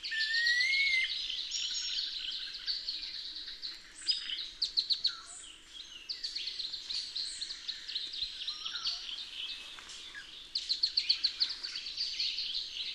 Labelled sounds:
Buff-spotted Woodpecker (Pardipicus nivosus)
- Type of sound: call